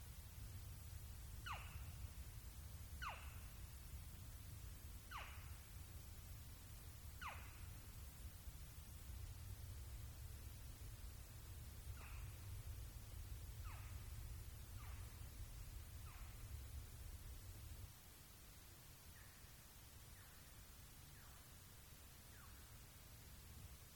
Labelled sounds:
Boreal Owl (Aegolius funereus)
- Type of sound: call
- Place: Celle (near Faßberg), Lower Saxony, Germany
- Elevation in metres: 90
- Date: 2021-10-09 18:35